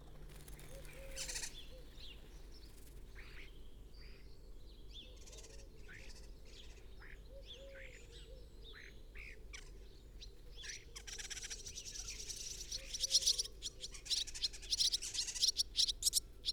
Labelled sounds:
Common Starling (Sturnus vulgaris)
- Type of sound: call